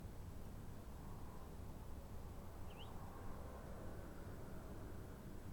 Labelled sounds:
Spotted Redshank (Tringa erythropus)
- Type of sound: call, flight call, nocturnal flight call
- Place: Stiens, Leeuwarden, Friesland, Netherlands
- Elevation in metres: 0
- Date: 2022-04-13 00:01